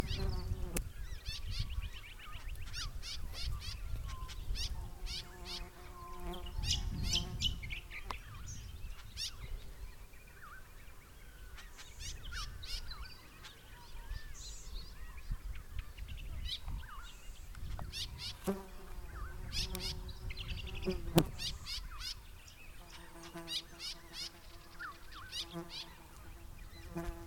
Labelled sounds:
White-breasted Woodswallow (Artamus leucorynchus)
- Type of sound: call
- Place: Munkajarra Wetland, Derby, Shire of Derby-West Kimberley, Western Australia, Australia
- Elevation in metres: 10
- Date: 2022-04-24 07:30